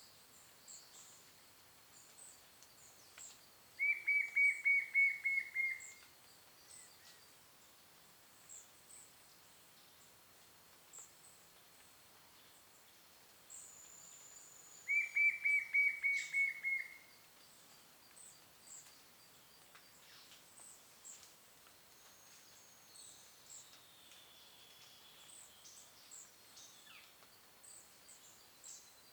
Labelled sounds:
White-shouldered Fire-eye (Pyriglena leucoptera)